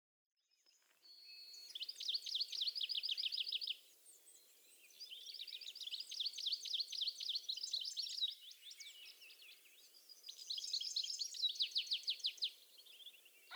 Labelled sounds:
European Goldfinch (Carduelis carduelis)
- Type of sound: song
- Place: Helgøya, Ringsaker, Hedmark, Norway
- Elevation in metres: 280
- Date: 2016-05-05 06:00